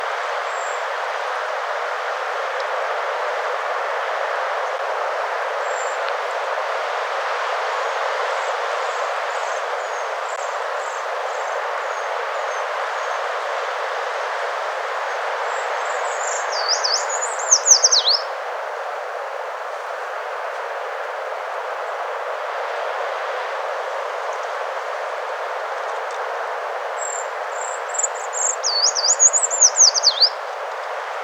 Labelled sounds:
Eurasian Treecreeper (Certhia familiaris)
- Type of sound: call, song
- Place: Zonza, Corse-du-Sud, Corse, France
- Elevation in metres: 1300
- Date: 2021-03-02 11:00